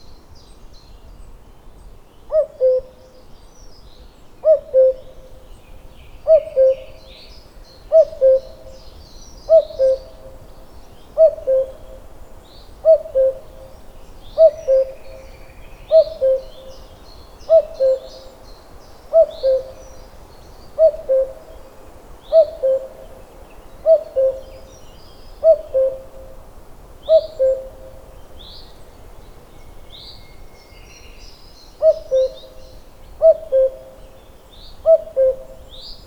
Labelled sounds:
Common Cuckoo (Cuculus canorus)
- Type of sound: song
- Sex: male
- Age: adult
- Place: Arrondissement de Châtellerault (near Thuré), Vienne, Nouvelle-Aquitaine, France
- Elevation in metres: 80
- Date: 2023-04-10 11:30